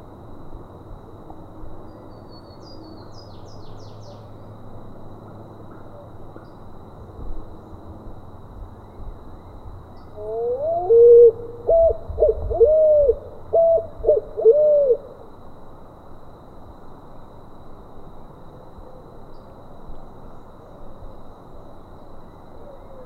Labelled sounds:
Picazuro Pigeon (Patagioenas picazuro)
- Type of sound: song